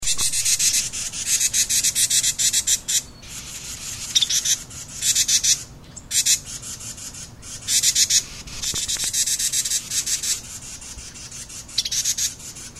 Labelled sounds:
Carolina Wren (Thryothorus ludovicianus)
- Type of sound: alarm call, call
- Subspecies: ludovicianus
- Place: United States Knoxville, Tennessee, United States
- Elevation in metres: 100
- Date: 2010-06-01